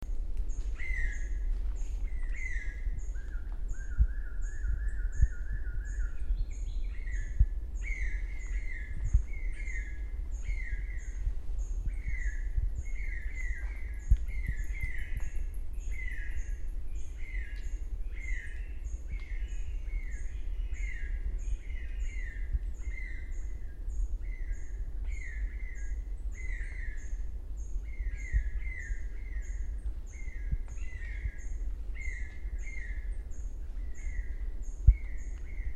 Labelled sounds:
Subtropical Cacique (Cacicus uropygialis)
- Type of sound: song
- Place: Yanayacu research station, Napo, Ecuador
- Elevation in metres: 2100
- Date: 2006-12-09 7:00